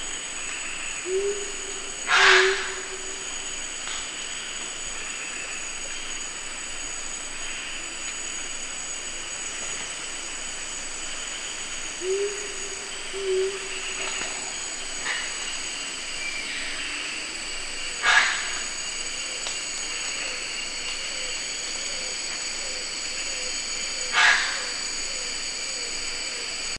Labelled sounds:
Trumpet Manucode (Phonygammus keraudrenii)
- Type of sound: song